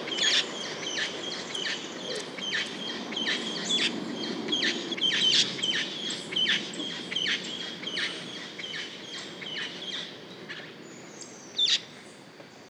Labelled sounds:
Red-billed Parrot (Pionus sordidus)
- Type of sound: call